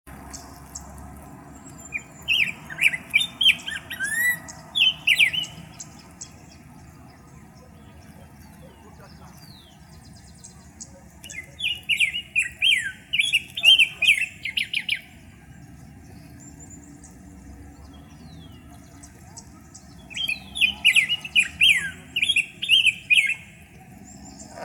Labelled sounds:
Black-backed Grosbeak (Pheucticus aureoventris)
- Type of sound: song
- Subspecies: uropygialis
- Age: adult
- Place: Cajicá, Cajicá, Cundinamarca, Colombia
- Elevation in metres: 2600
- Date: 2020-07-05 09:00
- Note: Individuo observado en borde de bosque nativo intervenido